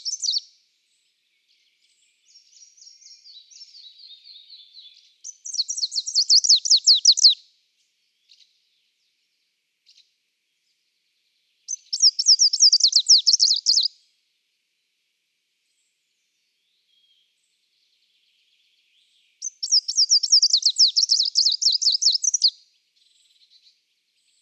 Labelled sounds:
Greenish Warbler (Phylloscopus trochiloides)
- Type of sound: song